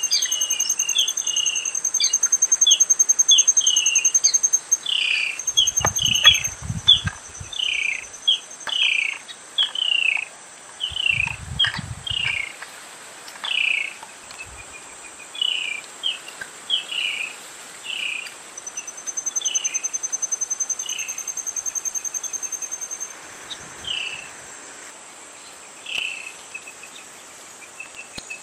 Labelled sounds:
Rufous-sided Crake (Laterallus melanophaius)
- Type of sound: call